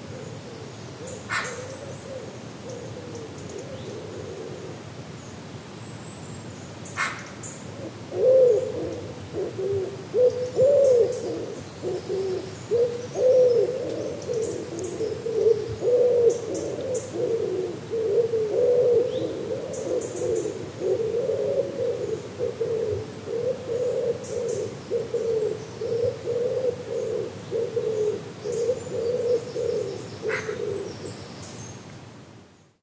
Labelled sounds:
Common Wood Pigeon (Columba palumbus)
- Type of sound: song